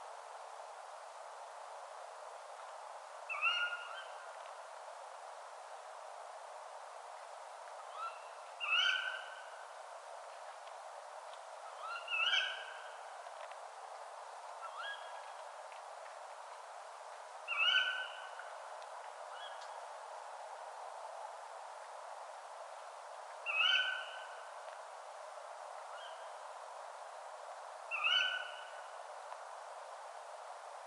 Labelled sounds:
Tawny Owl (Strix aluco)
- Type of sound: call